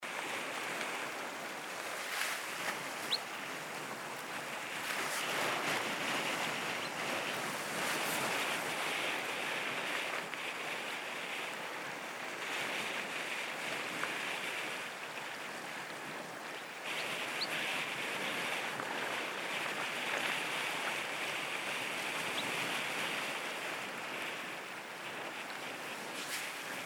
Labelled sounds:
Wrybill (Anarhynchus frontalis)
- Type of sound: call
- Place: Lake Pukaki where Tasman River drains into it, near Glen Tanner, New Zealand
- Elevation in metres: 550
- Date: 2014-11-21 11:00
- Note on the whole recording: Calls from a bird with a damaged leg as it landed and began to preen on braided river delta flat. Heavy wind